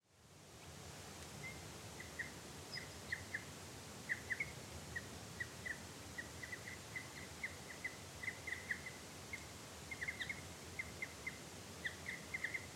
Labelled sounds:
Red Crossbill (Loxia curvirostra)
- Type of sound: excitement call
- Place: Överrödå, Umeå, Västerbottens län, Sweden
- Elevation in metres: 280
- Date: 2024-02-19 12:00
- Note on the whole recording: SNR 29dB (ISO/ITU). Call type N4/C